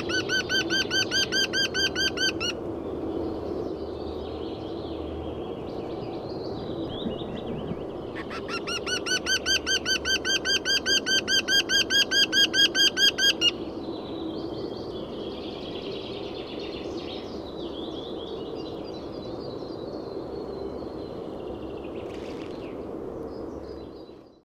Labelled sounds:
Eurasian Wryneck (Jynx torquilla)
- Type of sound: song